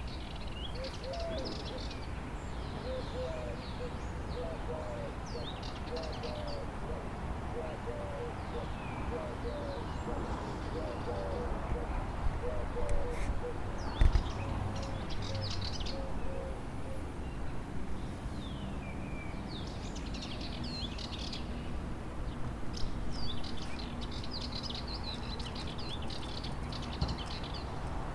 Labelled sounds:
Sardinian Warbler (Curruca melanocephala)